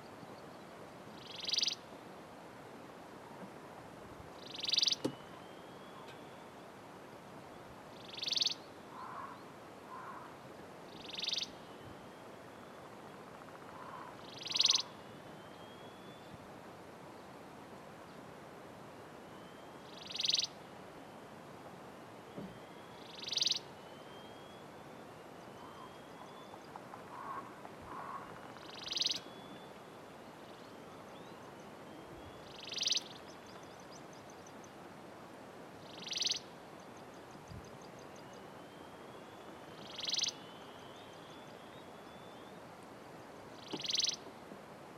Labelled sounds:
Grey-backed Cisticola (Cisticola subruficapilla)
- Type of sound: call